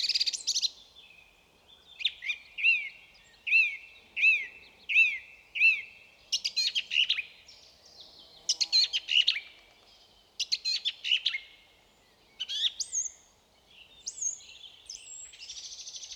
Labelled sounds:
Song Thrush (Turdus philomelos)
- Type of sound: song